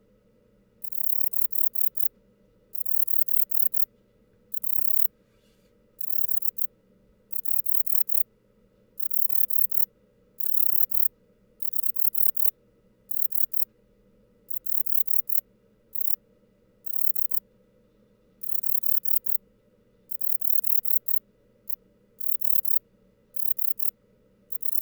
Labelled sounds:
Bicolorana bicolor
- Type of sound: calling song